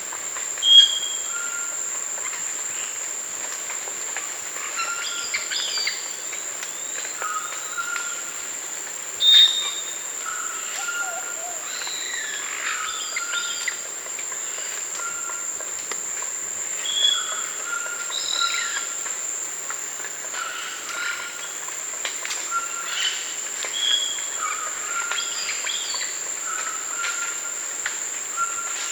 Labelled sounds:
White-bellied Parrot (Pionites leucogaster)
- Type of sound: song